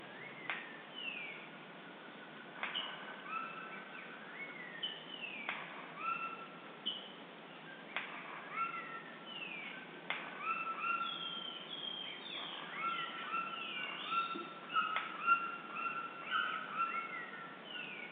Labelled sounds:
Scaled Ground Cuckoo (Neomorphus squamiger)
- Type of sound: call, bill clapping
- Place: Mato Grosso; Rio Cristalino, near Cristalino Jungle Lodge; canopy tower, Brazil
- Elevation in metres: 240
- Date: 2020-12-19 07:00